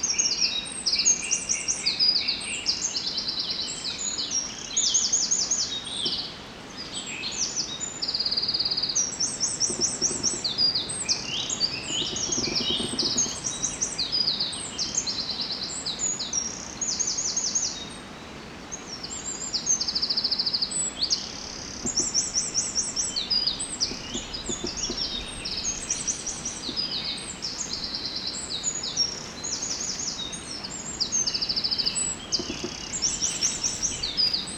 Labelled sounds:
Eurasian Wren (Troglodytes troglodytes)
- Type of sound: song